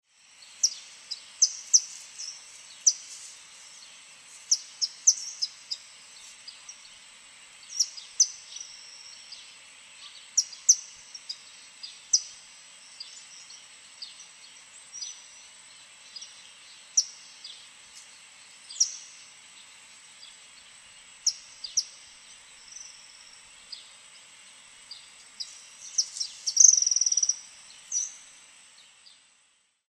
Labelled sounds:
White-throated Kingbird (Tyrannus albogularis)
- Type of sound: call, song
- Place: Rio Verde, Rio Verde, Goiás, Brazil
- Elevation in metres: 750
- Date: 2014-10-28 17:00
- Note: Sound filtered to remove river noise